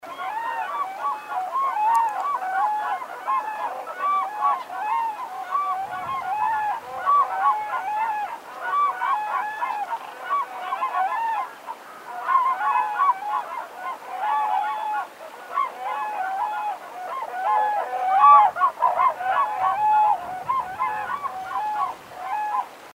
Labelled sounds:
Black-necked Crane (Grus nigricollis)
- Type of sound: call
- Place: Phobjika Valley, Wangdu Phodrang, Bhutan
- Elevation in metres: 2900
- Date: 2012-11-09 06:30
- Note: A total of 104 were seen in several groups milling about in the marshy area in the center of the valley. A bit windy and cold this morning but the cranes were still bugling